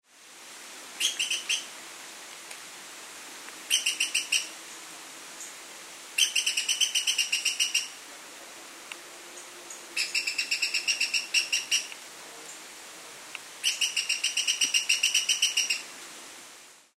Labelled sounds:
Scale-crested Pygmy Tyrant (Lophotriccus pileatus)
- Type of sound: song
- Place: PRN Barbas-Bremen // Circuito Turistico Sur Oriente, Pereira, Risaralda, Colombia
- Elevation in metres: 2000
- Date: 2018-11-16 08:00
- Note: Same individuo as XC443167